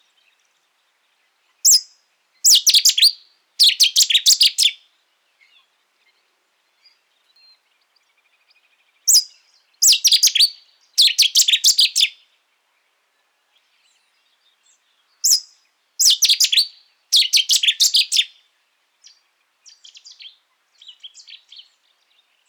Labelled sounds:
Cetti's Warbler (Cettia cetti)
- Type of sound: song
- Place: Lattes, Hérault, Occitanie, France
- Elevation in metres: 0
- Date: 2019-06-21 08:00